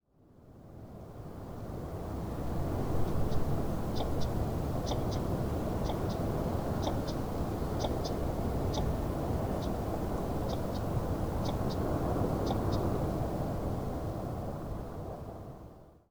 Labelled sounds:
Northern Shoveler (Spatula clypeata)
- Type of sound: call, nocturnal
- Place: Sentina Natural Regional Reserve, San Benedetto del Tronto, AP, Italy
- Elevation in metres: 0
- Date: 2023-04-06 00:30